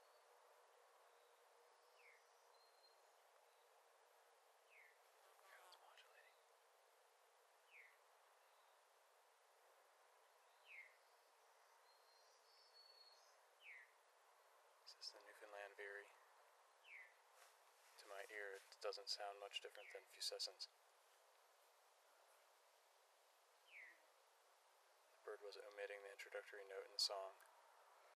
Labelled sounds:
Veery (Catharus fuscescens)